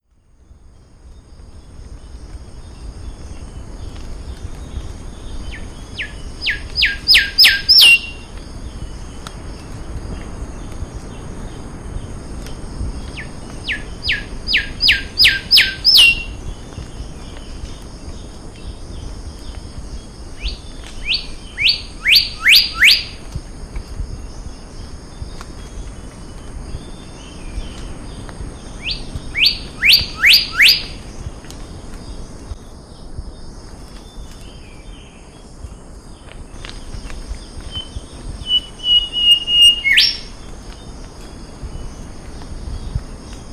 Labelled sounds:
Mangrove Whistler (Pachycephala cinerea)
- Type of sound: song
- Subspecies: cinerea
- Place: Teupah Barat, Kabupaten Simeulue, Aceh, Indonesia
- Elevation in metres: 80
- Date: 2017-03-22 06:30